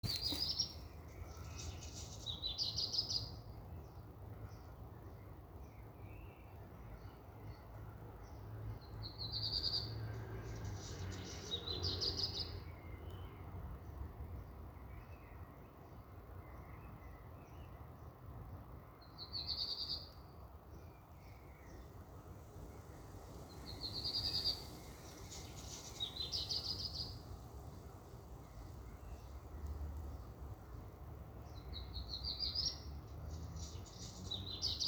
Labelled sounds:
Black Redstart (Phoenicurus ochruros)
- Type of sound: song
- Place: Leeuwarden, Leeuwarden, Friesland, Netherlands
- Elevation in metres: 0
- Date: 2020-04-30 7:32